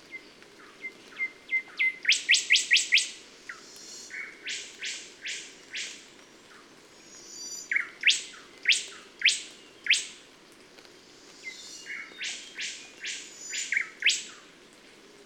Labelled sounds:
Regent Whistler (Pachycephala schlegelii)
- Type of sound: song